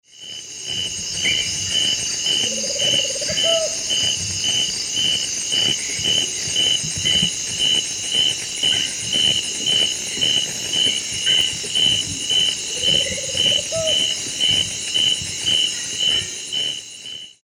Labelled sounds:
Tropical Screech Owl (Megascops choliba)
- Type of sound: song
- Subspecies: cruciger
- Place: Sucumbíos: 'Sacha Lodge', n bank Río Napo, Ecuador
- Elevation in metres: 230
- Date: 1995-07-16